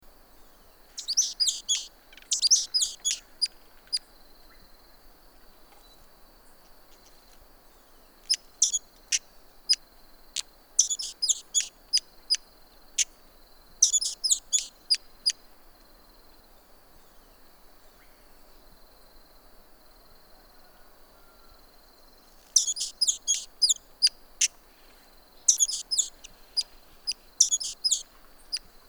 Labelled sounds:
Golden-tailed Sapphire (Chrysuronia oenone)
- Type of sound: song
- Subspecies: oenone
- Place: Condor Mirador, Zamora-Chinchipe, Ecuador
- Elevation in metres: 1350
- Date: 2011-08-16 09:00